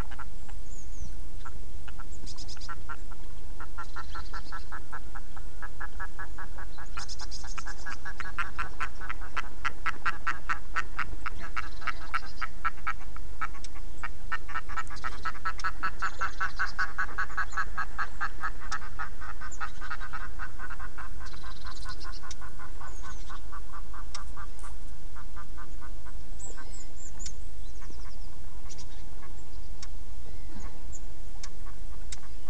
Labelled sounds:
Red-throated Loon (Gavia stellata)